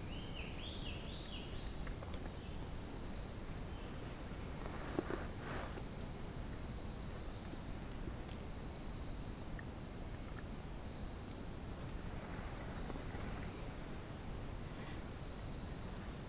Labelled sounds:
Western Parotia (Parotia sefilata)
- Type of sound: call